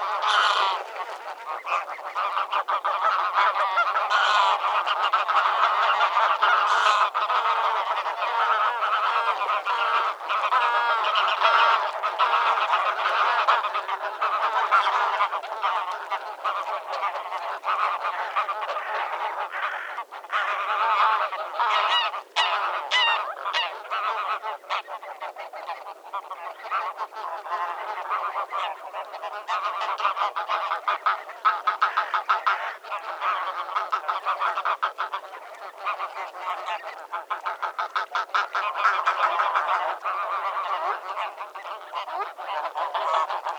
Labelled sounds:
Greylag Goose (Anser anser)